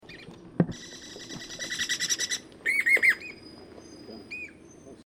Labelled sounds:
Jacobin Cuckoo (Clamator jacobinus)
- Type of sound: call
- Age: adult
- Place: رجال المع, Ragal Almaa, Aseer Province, Saudi Arabia
- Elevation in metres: 950
- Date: 2022-08-21 15:30